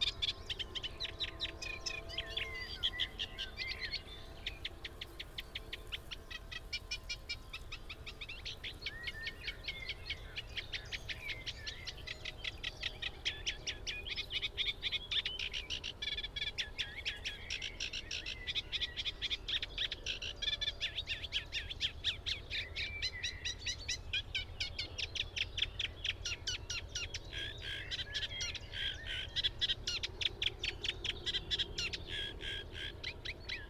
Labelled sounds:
Eurasian Reed Warbler (Acrocephalus scirpaceus)
- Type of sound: song